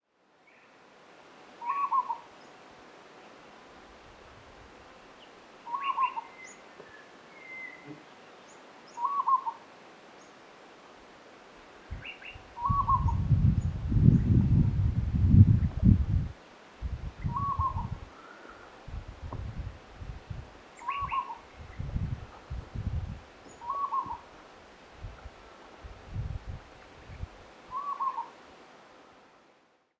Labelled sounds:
Peaceful Dove (Geopelia placida)
- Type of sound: call
- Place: Monarto Woodlands, The Rural City of Murray Bridge, South Australia, Australia
- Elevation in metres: 200
- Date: 2020-07-26 13:14
- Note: Bird calling in distance, some wind noise. Amplification Peak -3.0dB, High Pass Filter 12dB 300Hz, Low Pass Filter 2000Hz 6dB, Noise Reduction 12dB 300 Hz